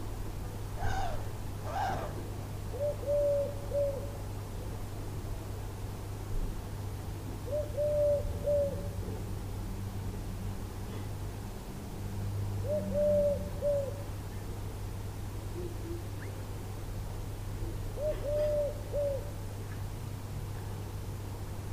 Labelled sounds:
Eurasian Collared Dove (Streptopelia decaocto)
- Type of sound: call
- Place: Roosendaal, Roosendaal, Noord-Brabant, Netherlands
- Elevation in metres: 10
- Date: 2020-09-01 19:19